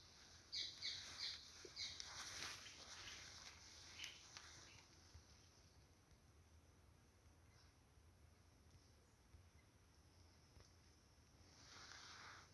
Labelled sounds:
Abyssinian Thrush (Turdus abyssinicus)
- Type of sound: flight call